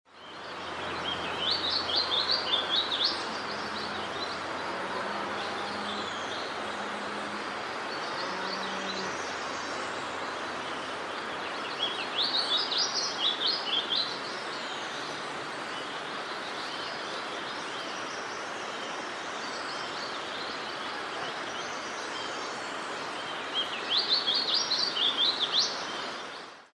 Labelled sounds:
Brown-capped Vireo (Vireo leucophrys)
- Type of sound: song
- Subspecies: josephae
- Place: Finca El Cristal, Cajanuma, Loja, Ecuador
- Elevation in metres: 2000
- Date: 2017-05-18 10:00